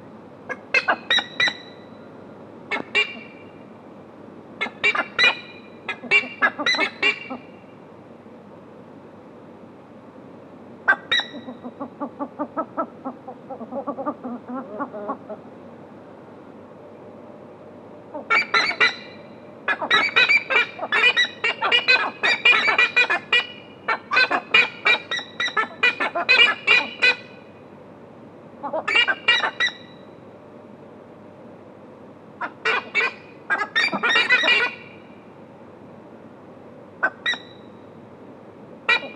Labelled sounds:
Black-faced Ibis (Theristicus melanopis)
- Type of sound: song